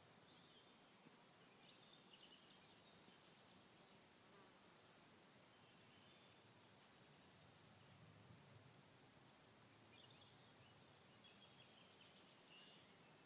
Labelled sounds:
Cirl Bunting (Emberiza cirlus)